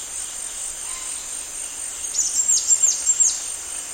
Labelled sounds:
Black Sunbird (Leptocoma aspasia)
- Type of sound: song
- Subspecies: auriceps
- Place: Weda, Central Halmahera, North Maluku, Indonesia
- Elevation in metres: 200
- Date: 2013-09-14 10:30